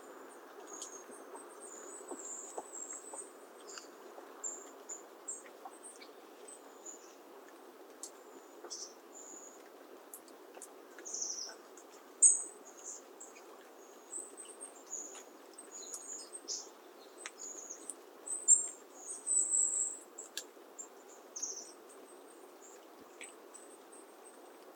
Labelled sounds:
Common Firecrest (Regulus ignicapilla)